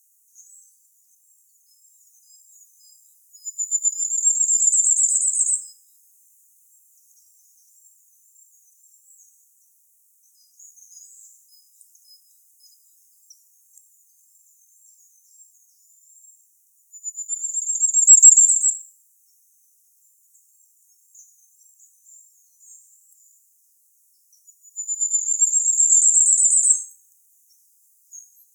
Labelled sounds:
Common Firecrest (Regulus ignicapilla)
- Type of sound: call